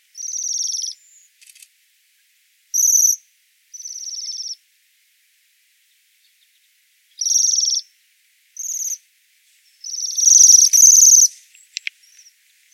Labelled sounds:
Bohemian Waxwing (Bombycilla garrulus)